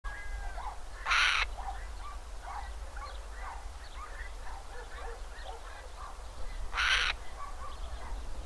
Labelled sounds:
Black-winged Kite (Elanus caeruleus)
- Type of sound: call, flight call
- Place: espartinas, sevilla, andalucía, Spain
- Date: 2017-01-20